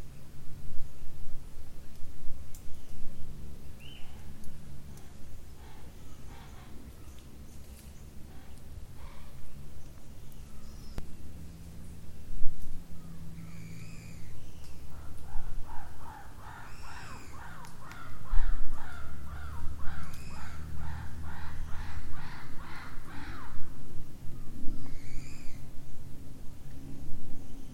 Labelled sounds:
Yellow-crowned Amazon (Amazona ochrocephala)
- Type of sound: flight call